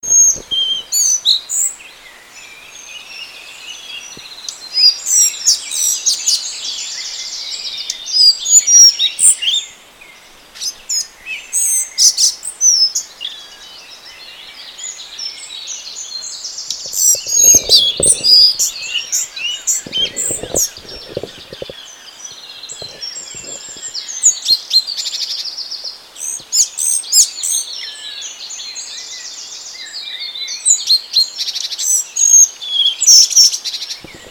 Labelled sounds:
Collared Flycatcher (Ficedula albicollis)
- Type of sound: song
- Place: Beijershamn on Öland, Sweden
- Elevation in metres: 0
- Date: 2019-05-17 07:00